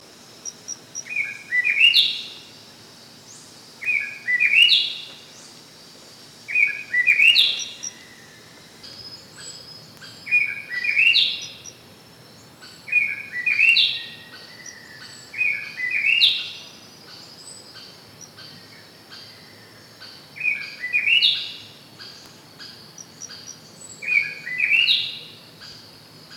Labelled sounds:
Grey-breasted Wood Wren (Henicorhina leucophrys)
- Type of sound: song
- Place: Palmichal area, Carabobo, Venezuela
- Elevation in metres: 600
- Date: 2000-08-13 09:00
- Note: ID certainty 100%. (Archiv. tape 116 side A track 35 seq. B)